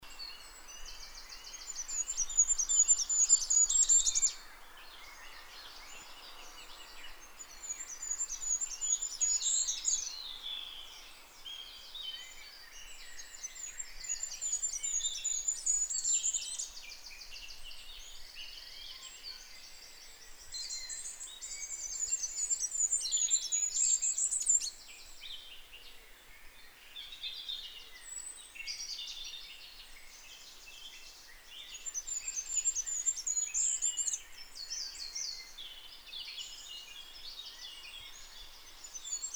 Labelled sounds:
Goldcrest (Regulus regulus)
- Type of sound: song
- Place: Northaw, Herts, United Kingdom
- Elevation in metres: 120
- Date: 2016-05-02 06:48